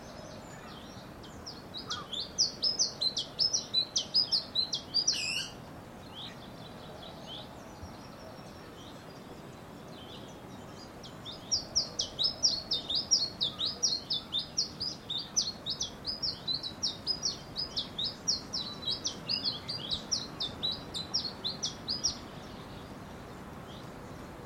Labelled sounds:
Common Chiffchaff (Phylloscopus collybita)
- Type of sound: song
- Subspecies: tristis
- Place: Lower Moors, St Mary's, Isles of Scilly, England, United Kingdom
- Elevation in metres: 2
- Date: 2013-04-12 11:44
- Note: Uploaded as pure P. c. tristis, but with reservations: Song - tempo/rhythm seems slower than true tristis: maybe this is plastic song (bird aged as 2nd cal-y spring). It does have vague similarities with subsong of a first-winter, published in Catching the Bug, Constantine et al ( 2012). Call - not the classic 'peep' of tristis; rather, an upward inflected 'weet', higher in pitch than collybita, but not unknown in tristis (again cf. Constantine et al. 2012). Incidentally, this makes me wonder whether there is any element of plasticity here, or whether young birds in western Europe are 'learning' the upward inflection from collybita; or a combination of both. Plumage aspect - a fairly typical-looking ‘grey and white type’ individual, but with olive hues to the crown, mantle and scapulars, and yellowish wash to fore-supercilium. I have little or no experience regarding development and variability in vocalizations of tristis; or of vocalizations within zone of overlap with abietinus